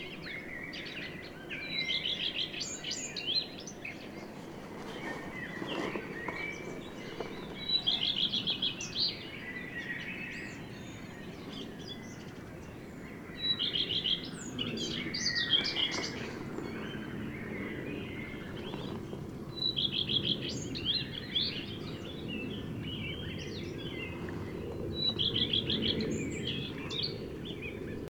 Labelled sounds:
Common Redstart (Phoenicurus phoenicurus)
- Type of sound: song